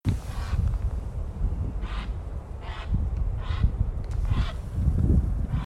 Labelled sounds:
Great Blue Heron (Ardea herodias)
- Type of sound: call
- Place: Ontario, Holiday Beach Conservation Area, Canada
- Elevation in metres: 180
- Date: 2020-05-10 05:21